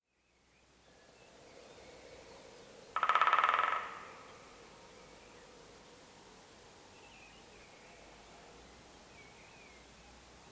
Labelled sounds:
Great Spotted Woodpecker (Dendrocopos major)
- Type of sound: drumming
- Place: Kanaküla, Saarde Parish, Viljandi maakond, Estonia
- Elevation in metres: 40
- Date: 2020-03-22 06:30
- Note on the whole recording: 2 birds drumming